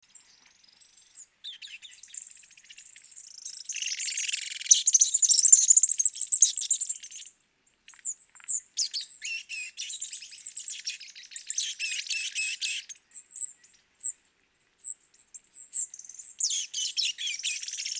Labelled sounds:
Orange-browed Hemispingus (Kleinothraupis calophrys)
- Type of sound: call
- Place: Chuspipata, La Paz, Bolivia
- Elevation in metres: 3000
- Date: 2013-08-26 10:45
- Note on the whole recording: calls from a group of four or so birds moving through mixed bamboo and dense understory of high-elevation yungas forest, in response to playback